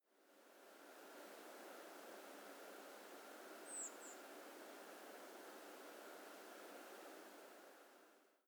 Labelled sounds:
Redwing (Turdus iliacus)
- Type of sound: nocturnal flight call
- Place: Tychy Hetmańska (near Tychy), Tychy, śląskie, Poland
- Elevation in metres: 260
- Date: 2020-11-06 02:52